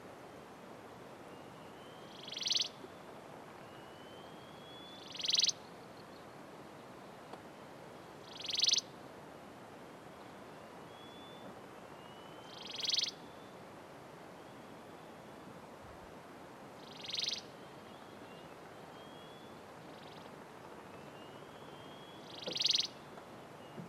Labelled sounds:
Grey-backed Cisticola (Cisticola subruficapilla)
- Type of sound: call